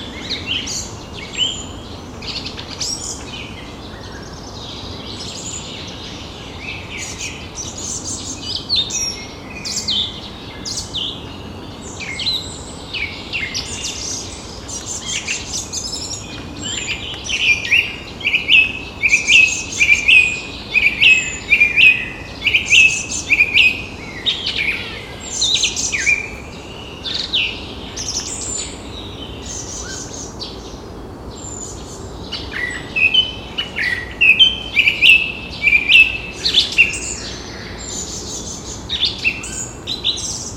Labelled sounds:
Song Thrush (Turdus philomelos)